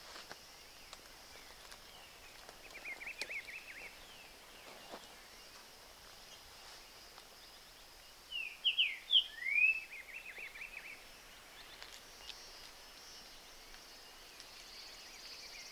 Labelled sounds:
Green-winged Saltator (Saltator similis)
- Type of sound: song